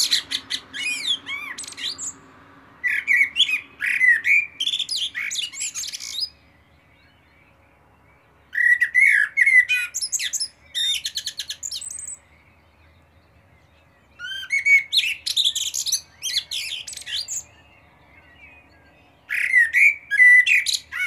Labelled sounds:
Common Blackbird (Turdus merula)
- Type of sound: song